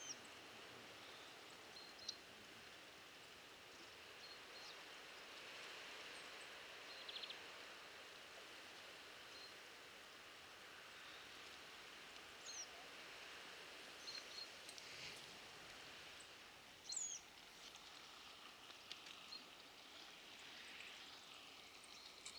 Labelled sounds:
Red-throated Pipit (Anthus cervinus)
- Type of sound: flight call